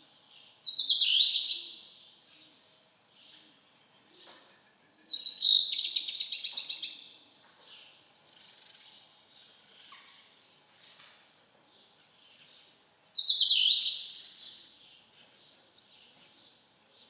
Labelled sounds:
Common Redstart (Phoenicurus phoenicurus)